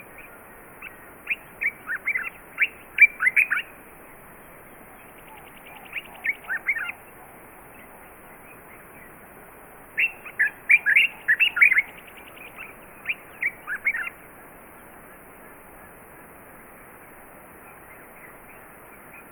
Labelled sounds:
Dark-capped Bulbul (Pycnonotus tricolor)
- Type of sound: song